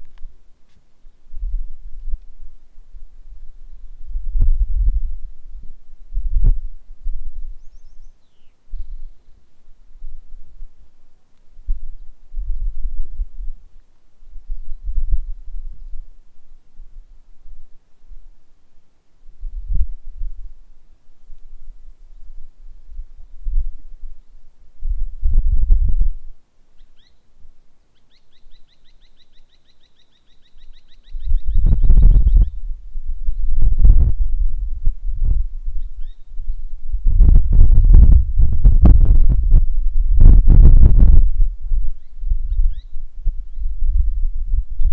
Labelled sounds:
Azara's Spinetail (Synallaxis azarae)